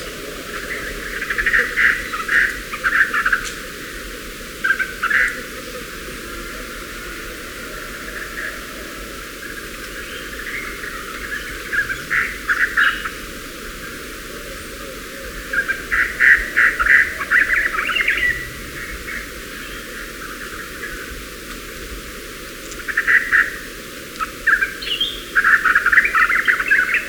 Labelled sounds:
Little Greenbul (Eurillas virens)